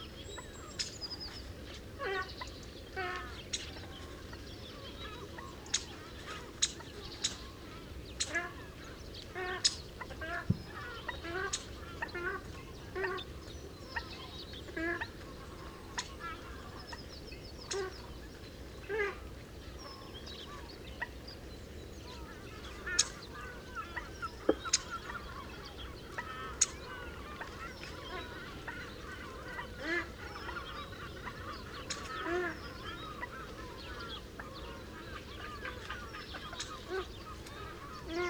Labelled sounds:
Western Swamphen (Porphyrio porphyrio)
- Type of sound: call